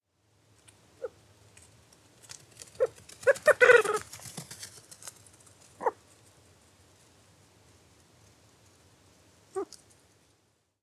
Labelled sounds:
Black Grouse (Lyrurus tetrix)
- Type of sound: song, walking, wing flutter
- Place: Kåddis, Umeå, Västerbottens län, Sweden
- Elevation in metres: 60
- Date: 2022-08-09 04:00